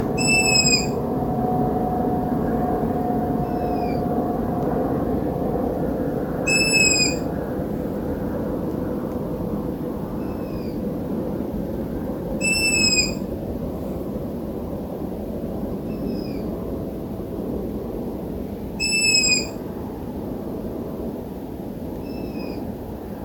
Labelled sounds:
Long-eared Owl (Asio otus)
- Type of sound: begging call
- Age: juvenile
- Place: Antwerp International Airport (near Mortsel), Antwerp, Flanders, Belgium
- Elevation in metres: 10
- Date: 2022-07-16 1:08